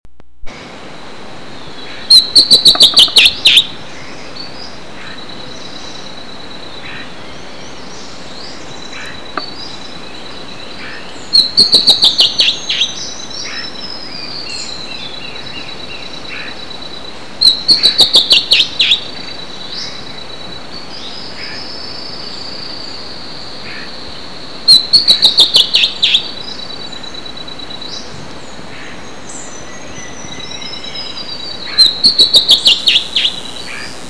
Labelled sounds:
Bertoni's Antbird (Drymophila rubricollis)
- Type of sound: song
- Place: Parque Estadual Mata dos Godoy, Londrina, Parana, Brazil
- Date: 2007-06-01 9:52